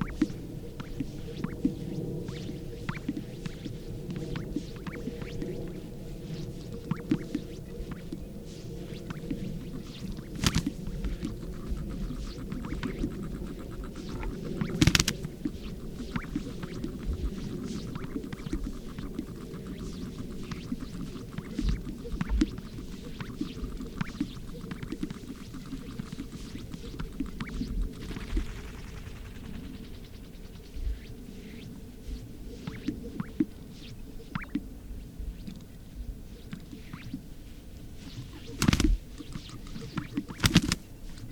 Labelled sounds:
Sage Grouse (Centrocercus urophasianus)